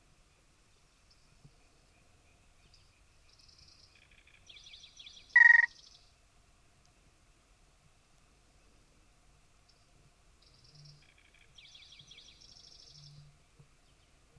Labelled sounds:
Swinhoe's Rail (Coturnicops exquisitus)
- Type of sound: song